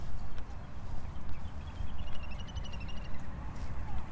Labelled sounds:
Little Grebe (Tachybaptus ruficollis)
- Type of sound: call
- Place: Tarragonès (near Vilaseca), Tarragona, Cataluña, Spain
- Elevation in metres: 20
- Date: 2020-12-03 17:00